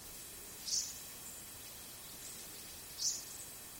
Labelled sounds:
Scarlet-breasted Flowerpecker (Prionochilus thoracicus)
- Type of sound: song
- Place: Panti Bird Sanctuary, Johor, Malaysia
- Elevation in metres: 30
- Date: 2015-03-23 11:00